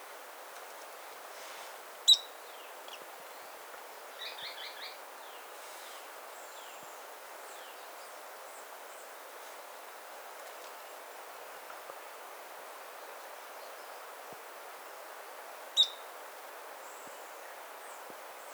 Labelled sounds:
Orange-banded Flycatcher (Nephelomyias lintoni)
- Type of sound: call
- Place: Reserva Tapichalaca, Sendero Jocotoco, Zamora Chinchipe, Ecuador
- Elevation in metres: 2600
- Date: 2023-12-25 08:00
- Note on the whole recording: group of 4 birds